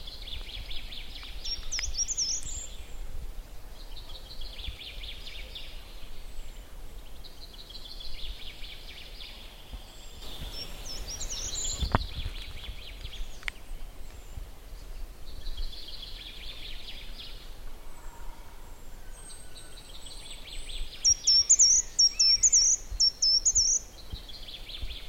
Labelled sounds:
Short-toed Treecreeper (Certhia brachydactyla)
- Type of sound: call, song
- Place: Foișor, Comuna Rojiște, Județul Dolj, Romania
- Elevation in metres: 60
- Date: 2021-03-03 10:00